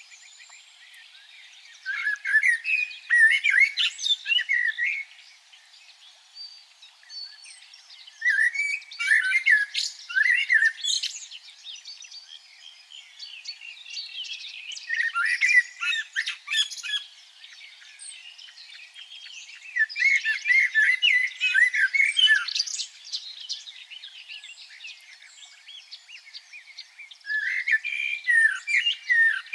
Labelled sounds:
Common Blackbird (Turdus merula)
- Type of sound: song